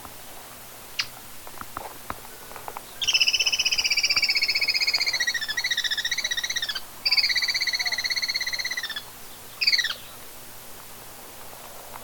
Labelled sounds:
Ash-colored Tapaculo (Myornis senilis)
- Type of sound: song
- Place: Old Chiriboga Road, Pichincha, Ecuador
- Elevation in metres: 2450
- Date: 1998-03-08